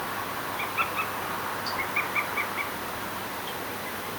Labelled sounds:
Common Moorhen (Gallinula chloropus)
- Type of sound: nocturnal flight call
- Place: Gmina Suchy Las (near Złotniki), Poznański, wielkopolskie, Poland
- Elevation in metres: 110
- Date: 2020-04-11 01:30